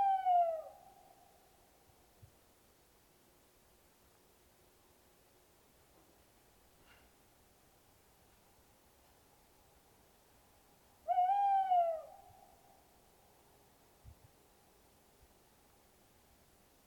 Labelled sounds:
Tawny Owl (Strix aluco)
- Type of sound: song